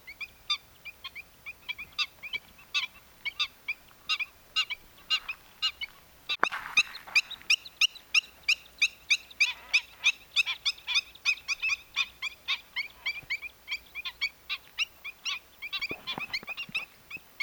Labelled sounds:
Black-winged Stilt (Himantopus himantopus)
- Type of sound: call